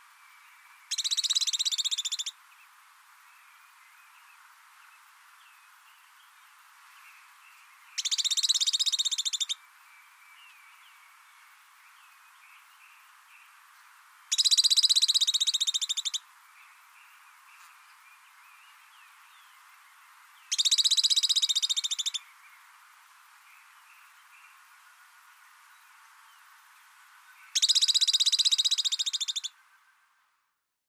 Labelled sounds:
Mottle-cheeked Tyrannulet (Phylloscartes ventralis)
- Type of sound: song
- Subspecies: ventralis
- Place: Red Trail, Reserva Ecologica Guapiaçu, RJ, Brazil
- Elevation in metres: 1000
- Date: 2015-10-26 12:00